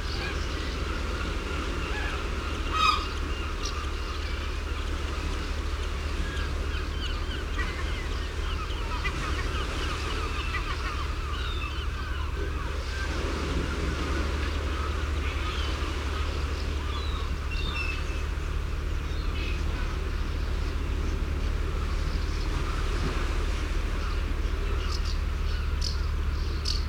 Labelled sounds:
Common House Martin (Delichon urbicum)